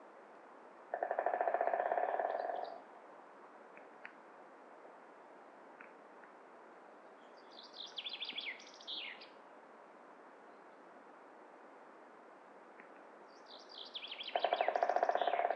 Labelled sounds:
White-backed Woodpecker (Dendrocopos leucotos)
- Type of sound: drumming
- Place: Bieszczady Mts., Podkarpackie Voivodeship, Poland
- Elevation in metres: 850
- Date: 2020-03-20 9:20